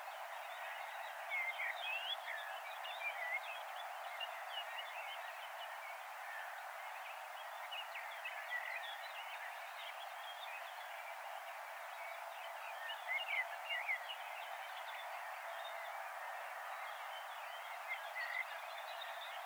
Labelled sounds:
Common Blackbird (Turdus merula)
- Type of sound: song